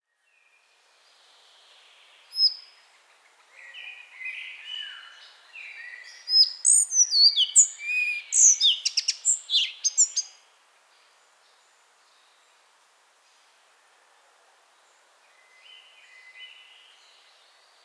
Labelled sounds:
Collared Flycatcher (Ficedula albicollis)
- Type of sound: call, song
- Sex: male
- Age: adult
- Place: Tychy, Mikołów County, śląskie, Poland
- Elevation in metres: 300
- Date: 2021-05-11 18:50
- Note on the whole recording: Deciduous forest, ME 66, Tascam DR-100 MK III. High pass filter 1200 Hz, 12 dB